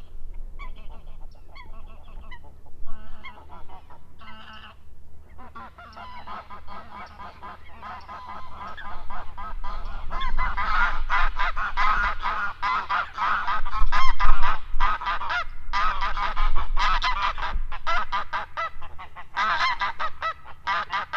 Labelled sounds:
Greylag Goose (Anser anser)